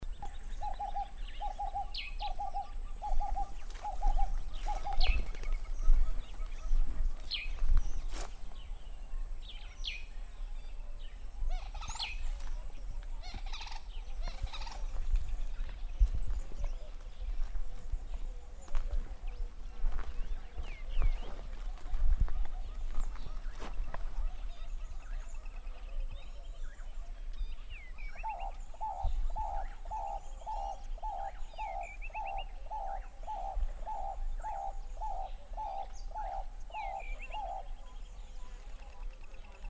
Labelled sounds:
Vinaceous Dove (Streptopelia vinacea)
- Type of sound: song
- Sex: male
- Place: Niwadji, Extreme North, Cameroon
- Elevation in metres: 300
- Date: 1997-11-20 16:30